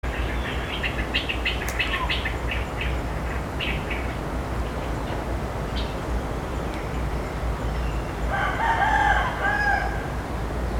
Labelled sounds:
Streak-eared Bulbul (Pycnonotus conradi)
- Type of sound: call
- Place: Tambon Nong Kae, Amphoe Hua Hin, Chang Wat Prachuap Khiri Khan, Thailand
- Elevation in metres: 20
- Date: 2016-02-02 09:00